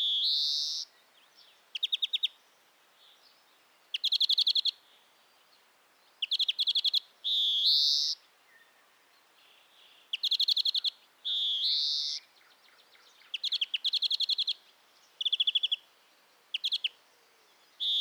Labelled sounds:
European Greenfinch (Chloris chloris)
- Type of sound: song